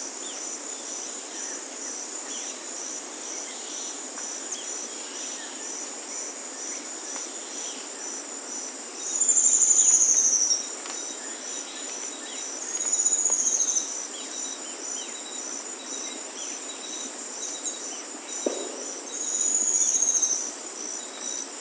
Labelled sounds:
Rufous-backed Stipplethroat (Epinecrophylla haematonota)
- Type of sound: song